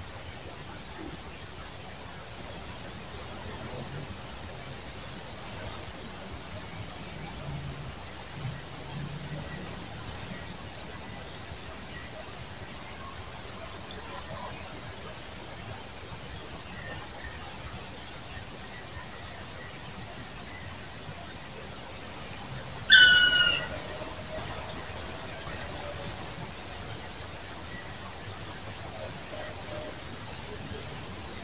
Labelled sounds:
Black Woodpecker (Dryocopus martius)